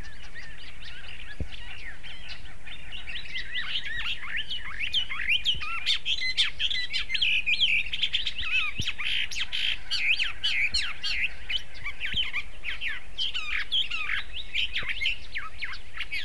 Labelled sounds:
Grey Thrasher (Toxostoma cinereum)
- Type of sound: song